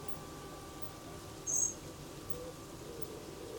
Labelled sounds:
Spotted Flycatcher (Muscicapa striata)
- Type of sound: flight call, nocturnal flight call
- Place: Coudray, Mayenne, Pays de la Loire, France
- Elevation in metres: 70
- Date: 2021-08-13 06:30